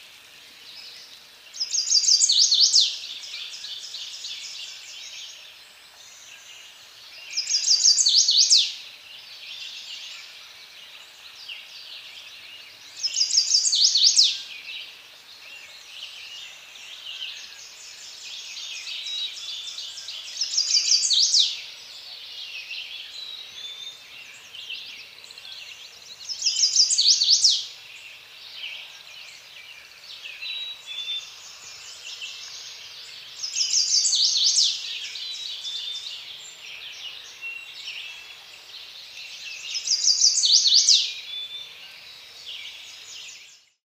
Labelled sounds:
Chestnut-sided Warbler (Setophaga pensylvanica)
- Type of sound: song